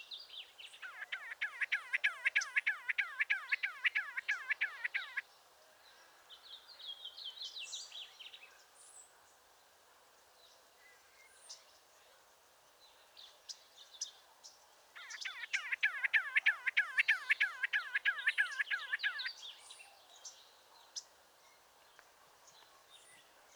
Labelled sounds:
Boucard's Wren (Campylorhynchus jocosus)
- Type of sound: song
- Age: adult
- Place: San Pablo Etla, San Pablo Etla, Oaxaca, Mexico
- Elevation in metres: 1700
- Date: 2021-04-02 09:30